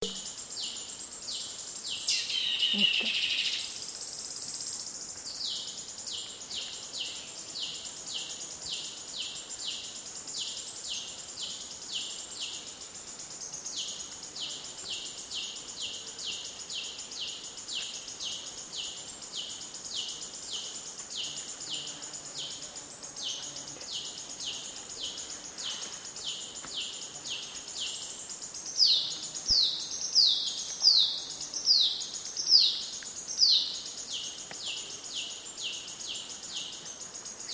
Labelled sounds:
White-throated Shrike-Tanager (Lanio leucothorax)
- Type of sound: Song with several variations. All sounds made by WTST., call
- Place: Chile, South of SiksaTingni, Honduras
- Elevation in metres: 150
- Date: 2017-05-16 11:30